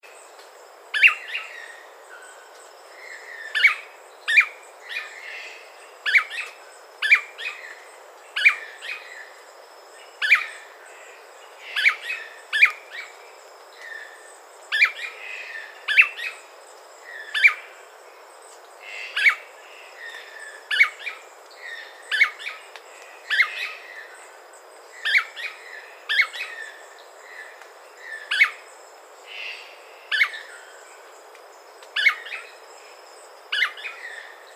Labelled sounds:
Blue Manakin (Chiroxiphia caudata)
- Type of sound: call, song
- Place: Fazenda Angelim, Ubatuba, SP, Brazil
- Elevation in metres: 30
- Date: 2016-09-03 09:30